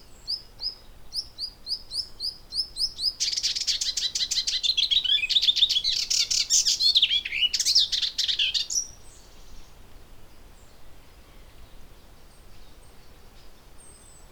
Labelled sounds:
Melodious Warbler (Hippolais polyglotta)
- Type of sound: song